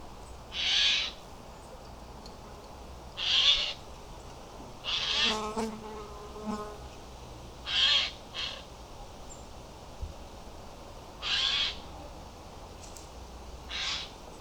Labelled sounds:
Eurasian Jay (Garrulus glandarius)